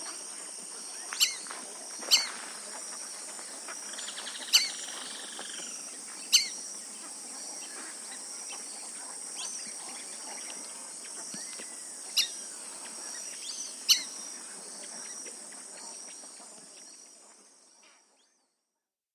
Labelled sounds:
Black-bellied Whistling Duck (Dendrocygna autumnalis)
- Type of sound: call
- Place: Reserva Ecológica de Guapi Açu (REGUA), RJ, Brazil
- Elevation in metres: 30
- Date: 2015-10-29 17:30